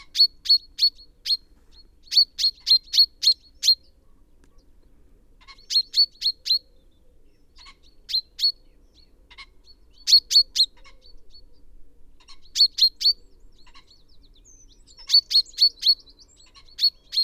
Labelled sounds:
Common Chaffinch (Fringilla coelebs)
- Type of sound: call
- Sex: male
- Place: Ryedale District (near West Lutton), North Yorkshire, England, United Kingdom
- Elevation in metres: 100
- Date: 2016-02-16 06:56